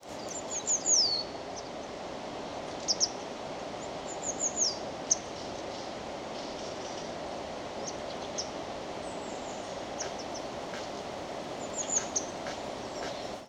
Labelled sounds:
Grey Wagtail (Motacilla cinerea)
- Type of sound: song
- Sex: male
- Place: Baggböle, Umeå, Västerbottens län, Sweden
- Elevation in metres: 10
- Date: 2019-05-06 09:00